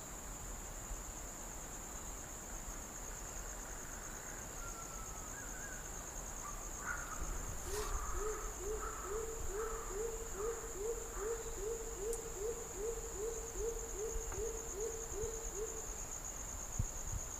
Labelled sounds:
Lemon Dove (Columba larvata)
- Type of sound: song